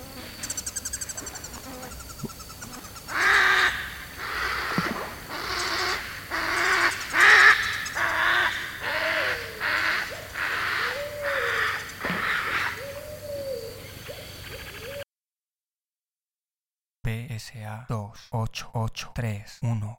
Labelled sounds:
Little Blue Heron (Egretta caerulea)
- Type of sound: song
- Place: Resguardo Unificado Selva de Matavén, Cumaribo, Vichada, Colombia
- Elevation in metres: 220